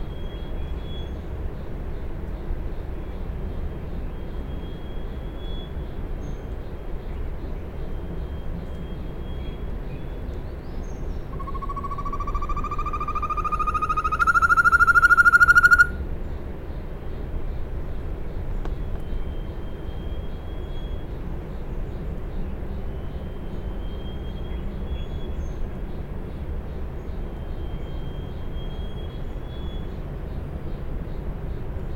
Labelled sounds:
Rufous-tailed Antthrush (Chamaeza ruficauda)